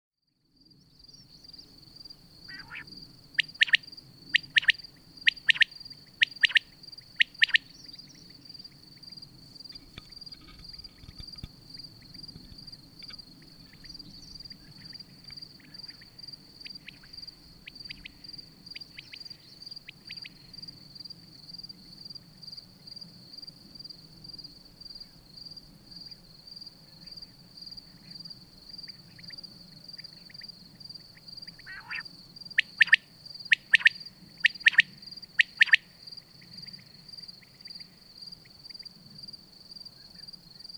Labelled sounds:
Common Quail (Coturnix coturnix)
- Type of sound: song
- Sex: male
- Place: Salgótarján, Salgótarján District, Nógrád County, Hungary
- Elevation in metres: 550
- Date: 2021-06-21 21:00